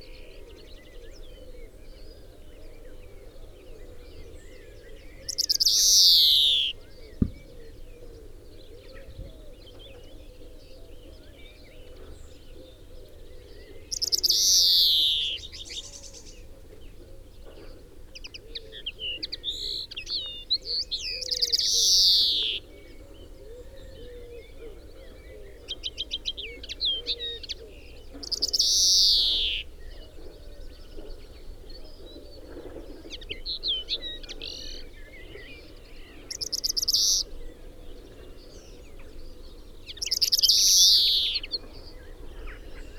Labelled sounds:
European Greenfinch (Chloris chloris)
- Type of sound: call